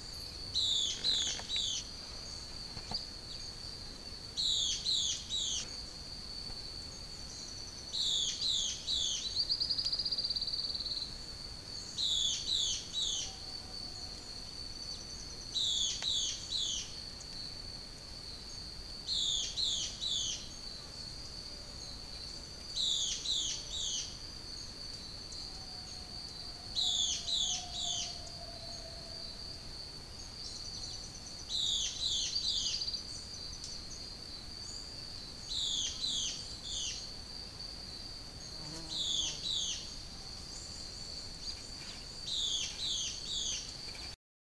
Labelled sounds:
Euler's Flycatcher (Lathrotriccus euleri)
- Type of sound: song